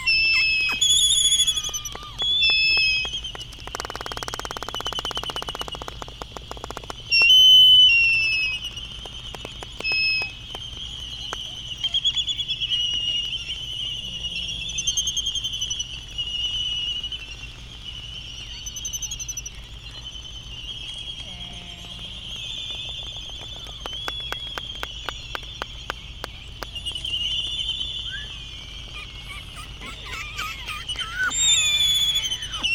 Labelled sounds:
Laysan Albatross (Phoebastria immutabilis)